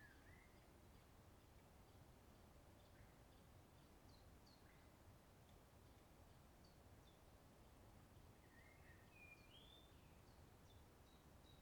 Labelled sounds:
Common Chiffchaff (Phylloscopus collybita)